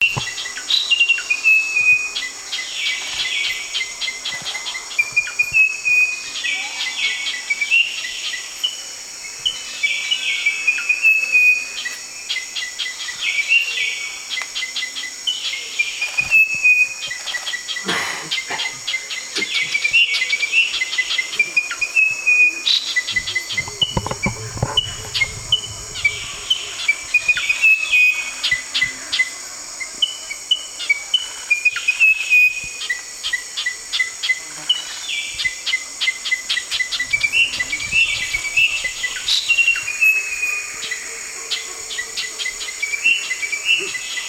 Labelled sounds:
Northern Fantail (Rhipidura rufiventris)
- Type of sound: song
- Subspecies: gularis
- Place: Klasow Valley, Sorong, Papua Barat, Indonesia
- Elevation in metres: 100
- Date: 2017-11-02